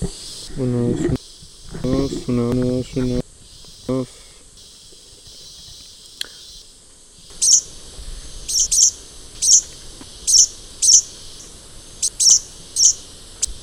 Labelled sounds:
Long-billed Hermit (Phaethornis longirostris)
- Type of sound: song